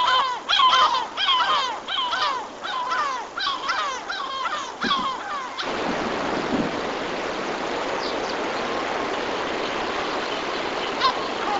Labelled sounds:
Yellow-legged Gull (Larus michahellis)